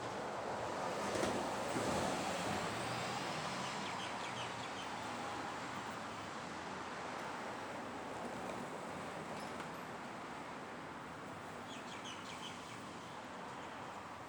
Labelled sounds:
Common Myna (Acridotheres tristis)
- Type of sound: song